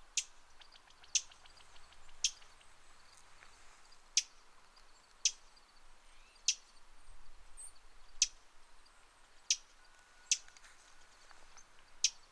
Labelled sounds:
Sooty Fox Sparrow (Passerella unalaschcensis)
- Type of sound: call